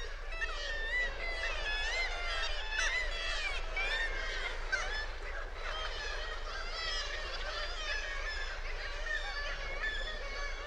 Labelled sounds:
Black-legged Kittiwake (Rissa tridactyla)
- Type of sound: call